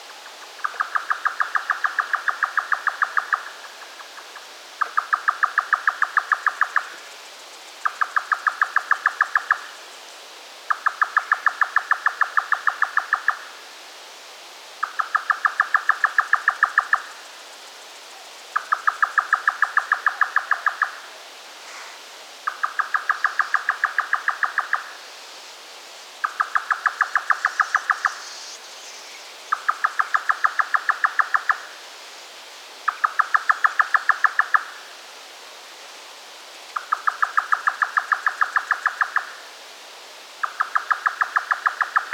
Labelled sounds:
Grey Nightjar (Caprimulgus jotaka)
- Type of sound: song
- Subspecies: jotaka
- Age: adult
- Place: 乌尔旗汗东北(NE Wuerqihan), China
- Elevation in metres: 750
- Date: 2023-07-15 19:48
- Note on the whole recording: bird singing in the dark in roadside trees